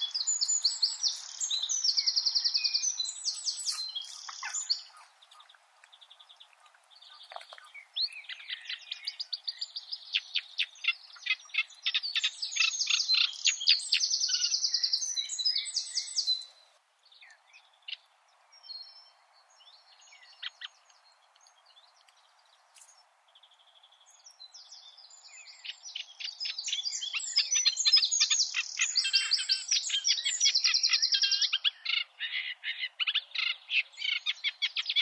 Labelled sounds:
Eurasian Reed Warbler (Acrocephalus scirpaceus)
- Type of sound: song